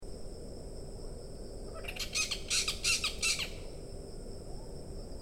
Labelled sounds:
Spotted Owlet (Athene brama)
- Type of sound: call
- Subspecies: brama
- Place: Kalapet, Villupuram, Tamil Nadu, India
- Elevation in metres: 30
- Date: 2014-03-15 23:30
- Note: Was the recording modified significantly? No Habitat: Degraded Scrub Jungle